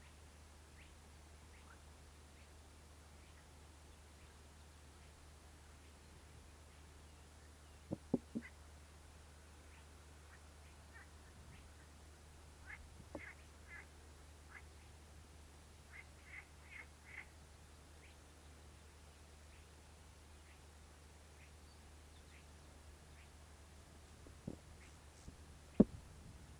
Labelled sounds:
Spotted Crake (Porzana porzana)
- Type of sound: song